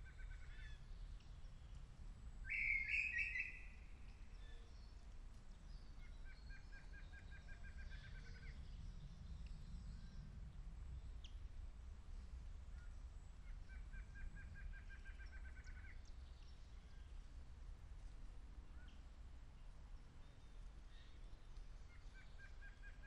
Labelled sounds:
Brown Tinamou (Crypturellus obsoletus)
- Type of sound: song